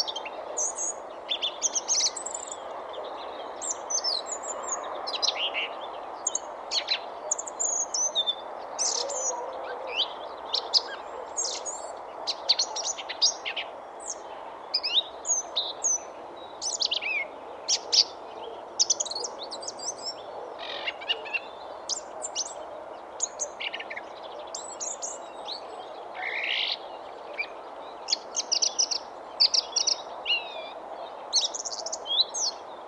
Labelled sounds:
Song Thrush (Turdus philomelos)